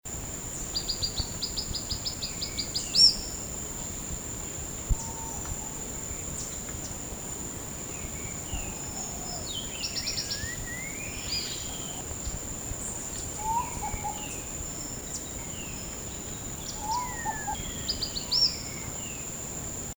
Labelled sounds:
Northern Tufted Flycatcher (Mitrephanes phaeocercus)
- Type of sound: call, song
- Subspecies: berlepschi
- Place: 20km NNE Pedro Vicente Maldonado, Imbabura, Ecuador
- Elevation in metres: 500
- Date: 1997-07-15 08:00
- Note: Daytime song and call of bird; natural song